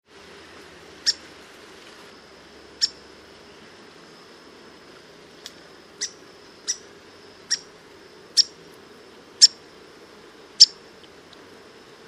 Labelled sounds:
Grey Fantail (Rhipidura albiscapa)
- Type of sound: call
- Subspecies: albiscapa
- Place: Les Grandes Fongeres, Farino, New Caledonia, France
- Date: 2009-07-03